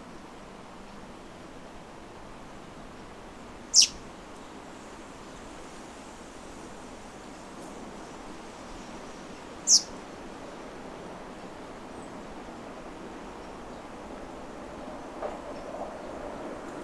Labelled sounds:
Common Blackbird (Turdus merula)